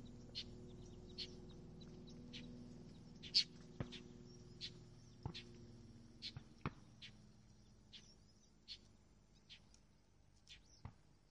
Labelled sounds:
Black-headed Weaver (Ploceus melanocephalus)